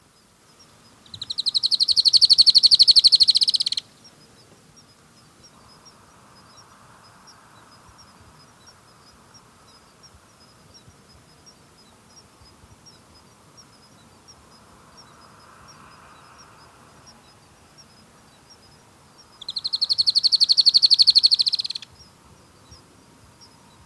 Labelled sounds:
Long-tailed Cinclodes (Cinclodes pabsti)
- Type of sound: song
- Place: Aparados da Serra, Rio Grande do Sul, Brazil
- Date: 2005-08-04 17:00
- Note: ID certainty 100%. (Archiv. tape 380 side A track 28 seq. A)